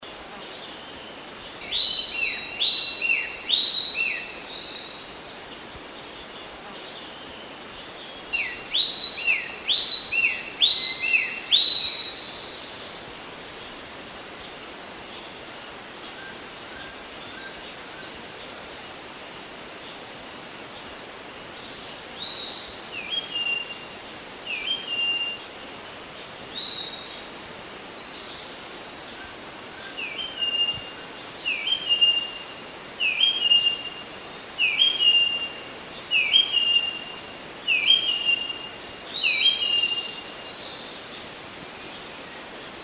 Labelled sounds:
Stripe-throated Wren (Cantorchilus leucopogon)
- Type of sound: song
- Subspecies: leucopogon
- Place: La Marea, Darien, Panama
- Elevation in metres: 250
- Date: 2009-01-21